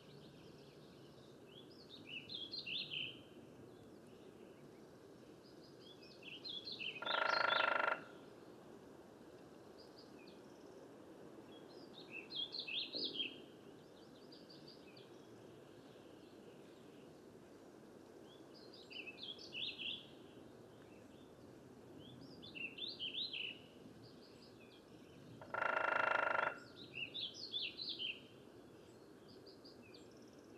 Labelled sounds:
Hairy Woodpecker (Leuconotopicus villosus)
- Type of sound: drumming